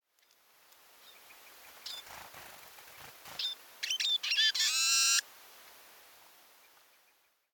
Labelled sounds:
Eurasian Siskin (Spinus spinus)
- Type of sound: song
- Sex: female
- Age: adult
- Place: Valle del Guadiato (near Villaviciosa de Córdoba), Córdoba, Andalucía, Spain
- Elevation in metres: 320
- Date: 2023-12-20
- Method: in the hand